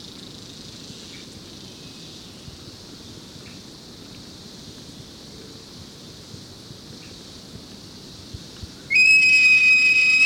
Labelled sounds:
Great Black Hawk (Buteogallus urubitinga)
- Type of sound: call